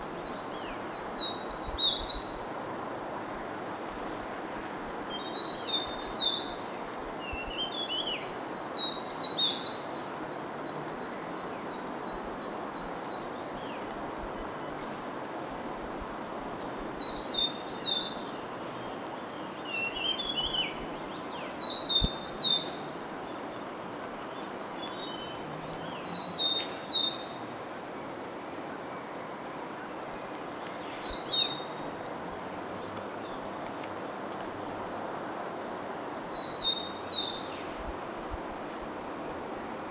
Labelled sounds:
Taiwan Vivid Niltava (Niltava vivida)
- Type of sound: song